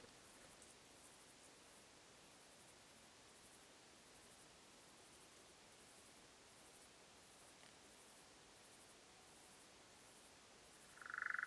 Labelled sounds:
European Nightjar (Caprimulgus europaeus)